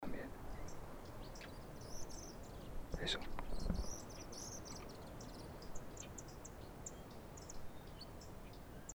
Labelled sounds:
Citron-headed Yellow Finch (Sicalis luteocephala)
- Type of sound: call
- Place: Rio Seco, Yavi, Jujuy, Argentina
- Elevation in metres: 3500
- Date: 2012-02-14 16:00